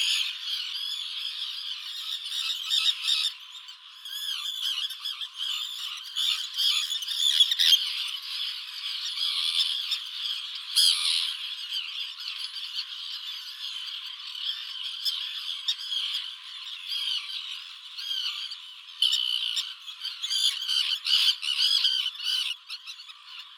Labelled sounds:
Arctic Tern (Sterna paradisaea)